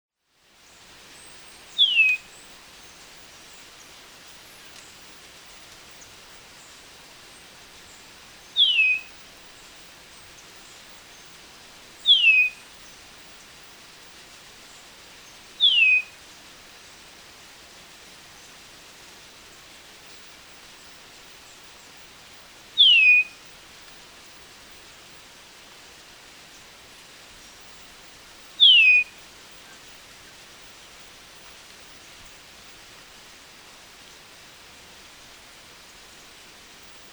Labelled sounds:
Golden-rumped Euphonia (Chlorophonia cyanocephala)
- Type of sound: call
- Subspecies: pelzelni
- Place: Tandayapa Valley, Pichincha, Ecuador
- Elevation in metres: 1800
- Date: 2012-01-14 8:30